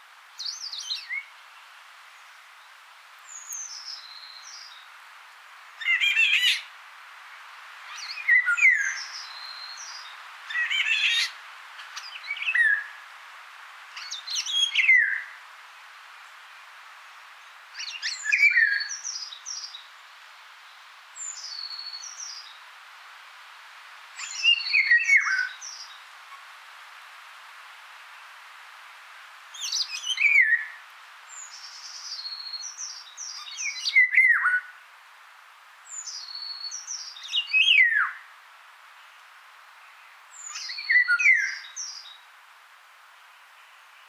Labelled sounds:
Indian Golden Oriole (Oriolus kundoo)